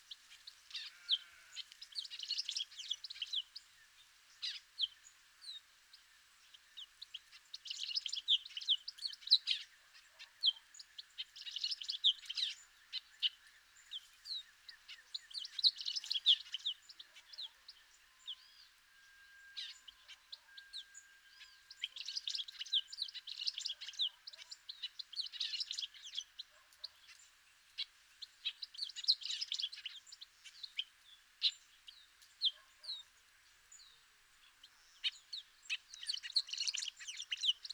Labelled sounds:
Elegant Euphonia (Chlorophonia elegantissima)
- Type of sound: song